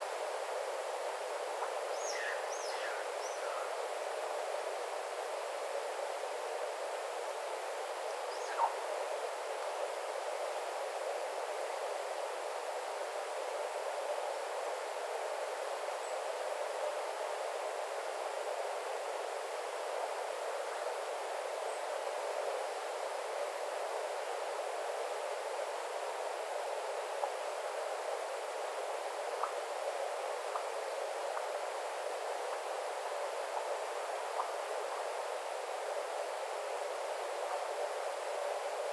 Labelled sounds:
Eurasian Jay (Garrulus glandarius)
- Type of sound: call
- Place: Siebentischwald, Augsburg, Bavarian Swabia, Bavaria, Germany
- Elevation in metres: 500
- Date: 2015-02-19 09:00
- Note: "call like in spring call?!" --- in mixed forest -- sound was trapped >> {this similar sound I have heard by typical "spring-sound" from 'flock of Garrulus glandarius' (XC171715)} -- same bird as XC214860,XC214861